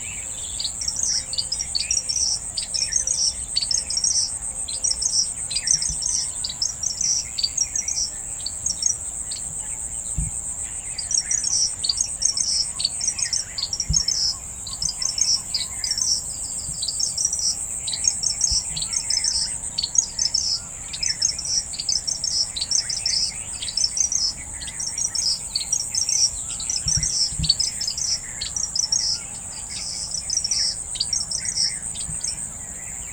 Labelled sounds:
Spotted Bush Warbler (Locustella thoracica)
- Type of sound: song
- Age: adult
- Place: North 24 Parganas (near Karana Madhabpur), Presidency Division, West Bengal, India
- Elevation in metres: 10
- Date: 2023-04-03 17:30